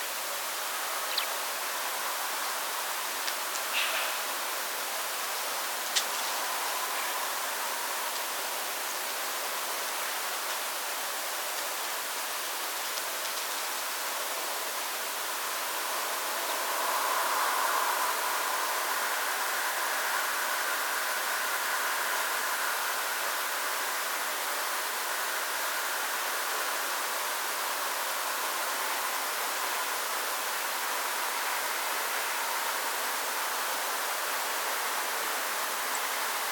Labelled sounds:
Eurasian Skylark (Alauda arvensis)
- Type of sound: nocturnal flight call